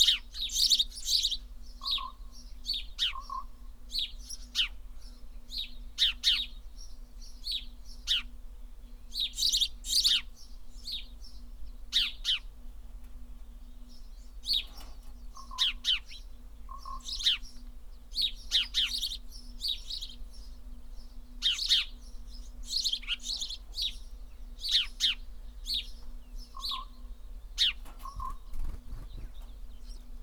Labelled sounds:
Northern Raven (Corvus corax)
- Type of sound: call
- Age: adult
- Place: Kristinelund, Mörbylånga Municipality, Kalmar län, Sweden
- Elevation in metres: 20
- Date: 2022-05-18 04:22
- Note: You could argue that the Northern Raven was the background species I suppose but quite interesting how many different calls the local Ravens had on Öland